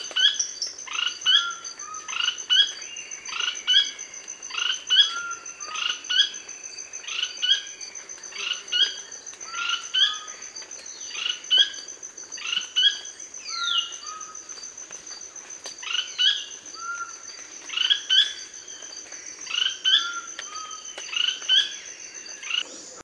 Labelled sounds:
Chestnut-throated Spinetail (Synallaxis cherriei)
- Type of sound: call